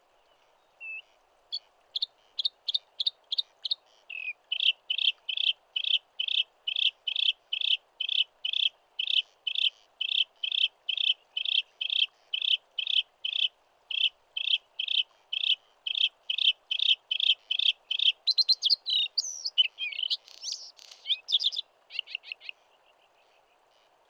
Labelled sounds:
Bluethroat (Luscinia svecica)
- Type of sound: song